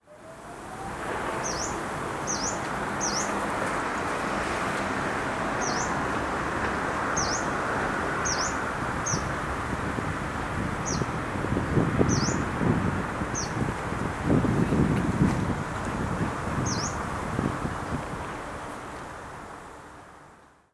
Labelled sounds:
Yellow-browed Warbler (Phylloscopus inornatus)
- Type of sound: call
- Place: Jardim do Cabeço das Rolas, Santa Maria dos Olivais (near Lisbon), Lisbon, Lisbon, Portugal
- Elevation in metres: 20
- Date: 2013-10-19 15:30
- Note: Urban garden. Migrant bird. The bird started calling after the use of song of the specie